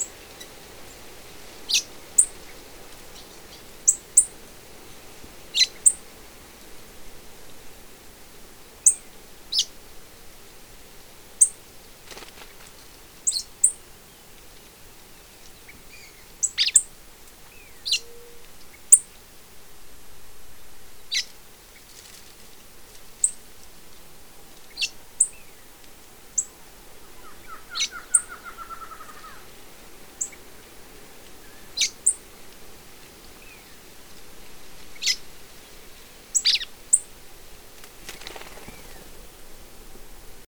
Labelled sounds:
Red-cowled Cardinal (Paroaria dominicana)